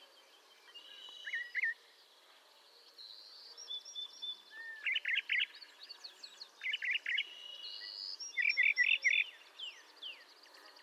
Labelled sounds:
Northern Mockingbird (Mimus polyglottos)
- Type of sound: song